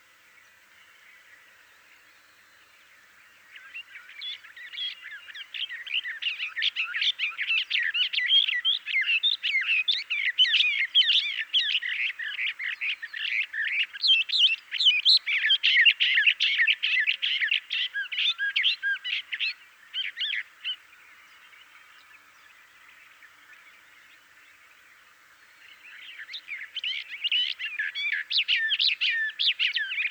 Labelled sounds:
Bendire's Thrasher (Toxostoma bendirei)
- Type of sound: song